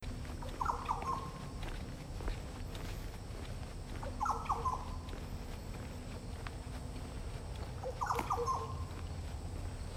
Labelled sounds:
Green Oriole (Oriolus flavocinctus)
- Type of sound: song
- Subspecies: kingi
- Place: Cattana Wetlands, Queensland, Australia
- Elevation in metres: 0
- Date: 2019-10-18 05:45